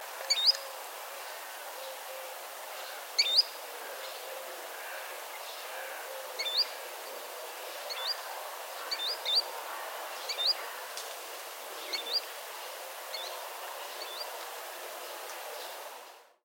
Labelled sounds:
Green Sandpiper (Tringa ochropus)
- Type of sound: flight call
- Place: Ried bei Kerzers, See, Fribourg, Switzerland
- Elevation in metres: 440
- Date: 2017-07-30 06:30